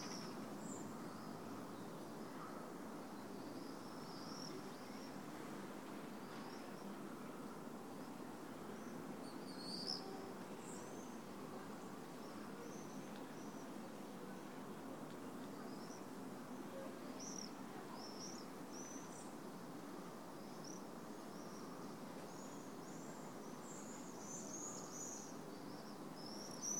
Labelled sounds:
Common Swift (Apus apus)
- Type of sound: call